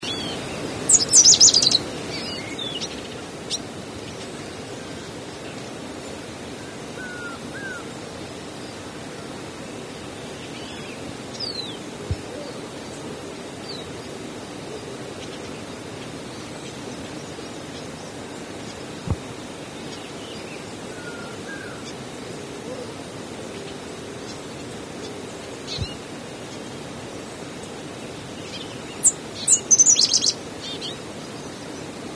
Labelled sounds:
Pale-headed Brushfinch (Atlapetes pallidiceps)
- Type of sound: song
- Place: Azuay: upper Yunguilla Valley, Ecuador
- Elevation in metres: 1650
- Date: 2000-04-16 06:28